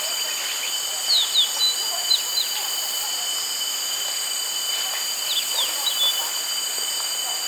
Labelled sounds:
Blue-rumped Parrot (Psittinus cyanurus)
- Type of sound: flight call
- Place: Central Catchment Nature Reserve, Singapore
- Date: 2022-04-12 09:10